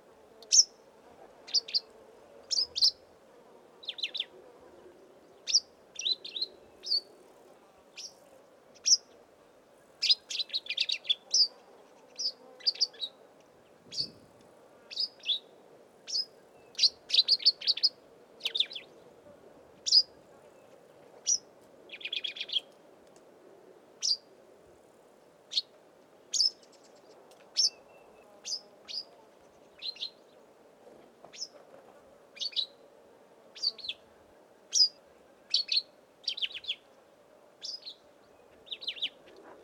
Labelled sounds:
Cape Wagtail (Motacilla capensis)
- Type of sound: song